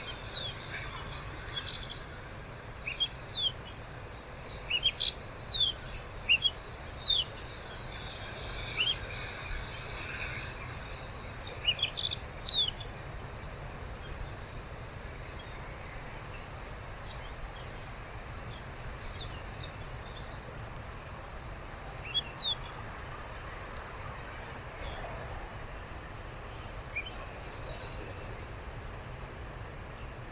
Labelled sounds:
European Stonechat (Saxicola rubicola)
- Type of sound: aberrant, song
- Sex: male
- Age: adult
- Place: Litoral de Moledo, Caminha, Viana do Castelo, Portugal
- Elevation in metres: 10
- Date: 2023-04-16 13:09